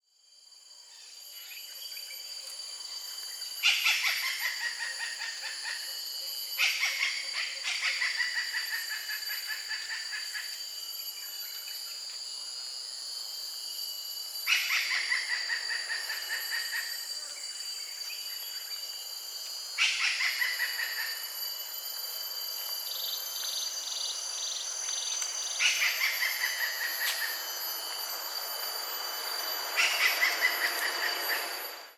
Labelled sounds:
Stork-billed Kingfisher (Pelargopsis capensis)
- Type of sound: call
- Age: adult
- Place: Upper Peirce Forest, Singapore
- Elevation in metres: 50
- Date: 2021-04-05 09:30